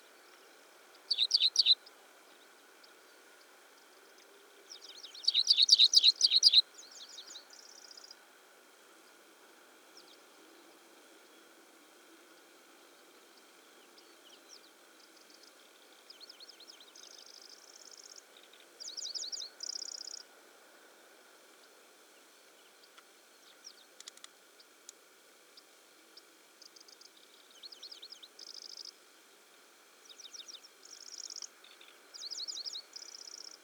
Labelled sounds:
Richard's Pipit (Anthus richardi)
- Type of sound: song
- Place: Slyudyansky District, Irkutskaya oblast', Russian Federation
- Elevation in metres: 460
- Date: 2019-06-19 06:00